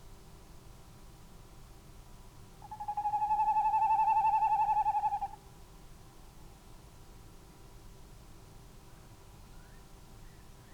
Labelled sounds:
Tawny Owl (Strix aluco)